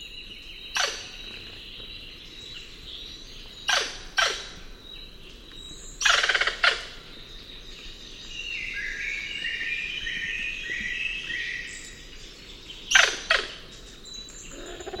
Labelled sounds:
Blue Coua (Coua caerulea)
- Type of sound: call
- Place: Alaotra-Mangoro, Toamasina Province, Madagascar
- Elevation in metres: 1100
- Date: 2017-11-08 08:00